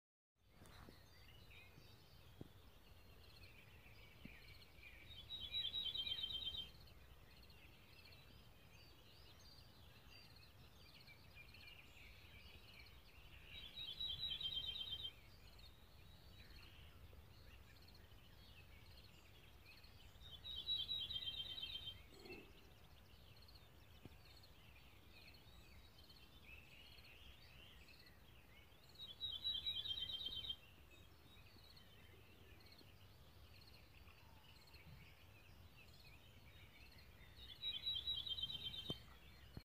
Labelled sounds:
Ortolan Bunting (Emberiza hortulana)
- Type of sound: song
- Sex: male
- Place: Altmarkkreis Salzwedel (near Klötze), Sachsen-Anhalt, Germany
- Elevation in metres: 60
- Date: 2019-05-29 08:05